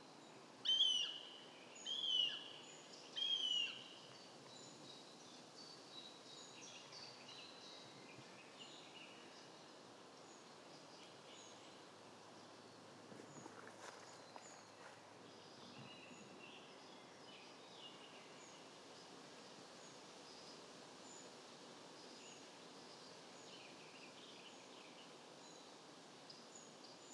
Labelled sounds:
Northern Goshawk (Accipiter gentilis)
- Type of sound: begging call